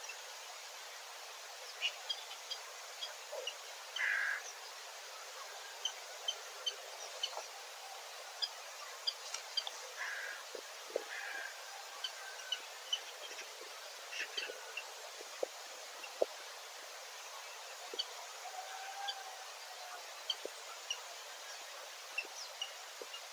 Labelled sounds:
Water Rail (Rallus aquaticus)
- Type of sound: call
- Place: Donja Bebrina, Općina Klakar, Brodsko-posavska županija, Croatia
- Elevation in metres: 80
- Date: 2021-08-02 06:00